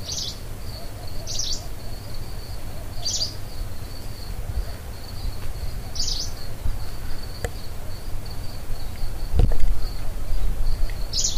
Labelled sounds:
Green Warbler (Phylloscopus nitidus)
- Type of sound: call